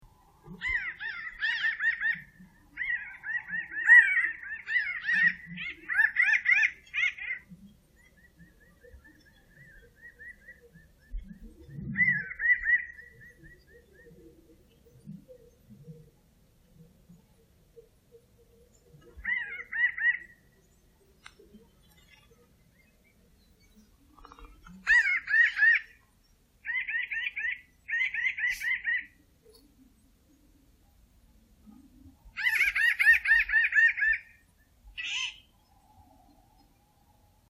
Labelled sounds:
Pinyon Jay (Gymnorhinus cyanocephalus)
- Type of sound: call
- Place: El Morro National Monument campground, Cibola County, New Mexico, United States
- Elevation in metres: 2200
- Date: 2016-10-01 11:30
- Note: calls of 2 or 3 birds while foraging in Juniper tree